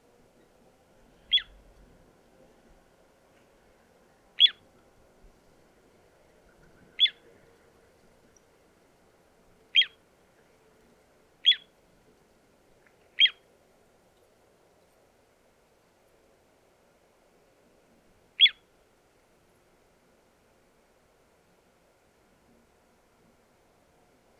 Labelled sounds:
Little Ringed Plover (Charadrius dubius)
- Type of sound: call